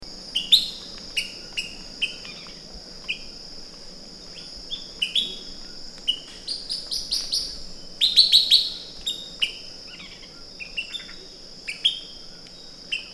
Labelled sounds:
Chestnut-rumped Woodcreeper (Xiphorhynchus pardalotus)
- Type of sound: call
- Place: Saracá Taquera National Forest, State of Pará, Brazil
- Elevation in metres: 170
- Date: 2020-10-22 07:00